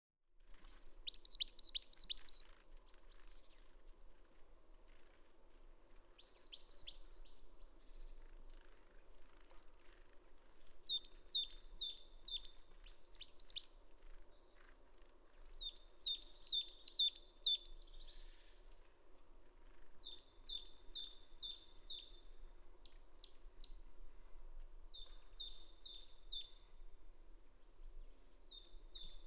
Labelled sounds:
Coal Tit (Periparus ater)
- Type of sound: song
- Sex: male
- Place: Gmina Sztabin, augustowski, podlaskie, Poland
- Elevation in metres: 140
- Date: 2018-03-24 11:00
- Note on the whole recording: Two males follow each other, fighting in the flight and try to sing over each other. In 1:19.000 Hazel Grouse